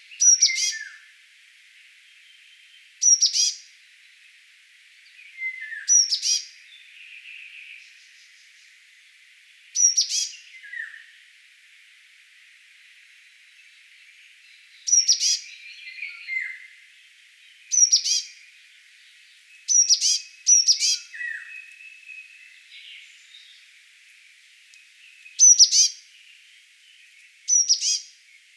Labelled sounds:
Azure Tit (Cyanistes cyanus)
- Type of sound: call